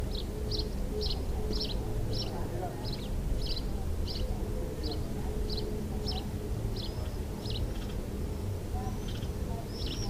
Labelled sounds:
House Sparrow (Passer domesticus)
- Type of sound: call
- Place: Roosendaal, Roosendaal, Noord-Brabant, Netherlands
- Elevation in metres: 10
- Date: 2021-07-17 19:52